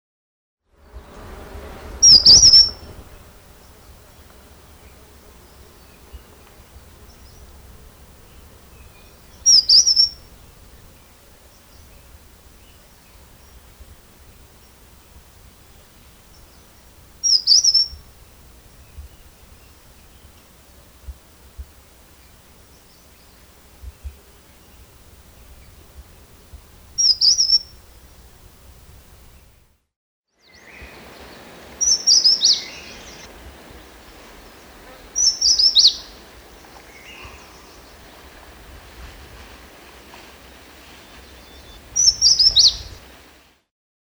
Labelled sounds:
Chestnut-headed Tesia (Cettia castaneocoronata)
- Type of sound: song
- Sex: male
- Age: adult
- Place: Pele La, Bhutan
- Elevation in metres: 3000
- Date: 1994-05-03 10:15